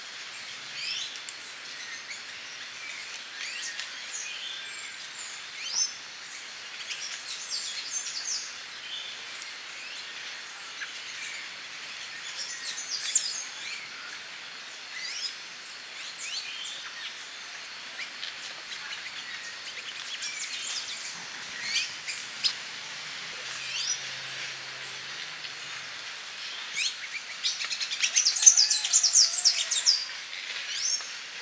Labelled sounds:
Palm Tanager (Thraupis palmarum)
- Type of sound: song
- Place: Lodge Paraíso Verde, Manizales, Caldas, Colombia
- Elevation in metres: 1930
- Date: 2022-08-08 7:51
- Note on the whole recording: DCB 855-17a